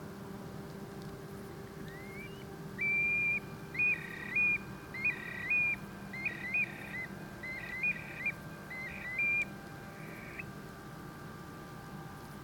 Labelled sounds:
Eurasian Stone-curlew (Burhinus oedicnemus)
- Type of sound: call
- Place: Coudray, Mayenne, Pays de la Loire, France
- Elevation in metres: 70
- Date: 2021-08-27 01:00